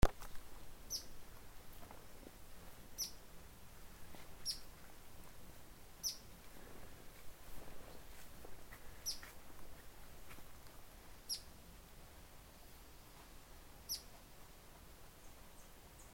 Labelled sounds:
Green-crowned Brilliant (Heliodoxa jacula)
- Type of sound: call
- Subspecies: jamersoni
- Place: Mindo Cloudforest Reserve, San Tadeo, Pichincha, Ecuador
- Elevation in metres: 1100
- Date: 2008-09-16 13:00
- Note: perched, natural vocalization